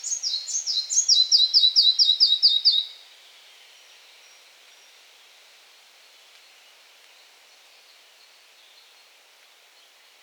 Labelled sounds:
Red-breasted Flycatcher (Ficedula parva)
- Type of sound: song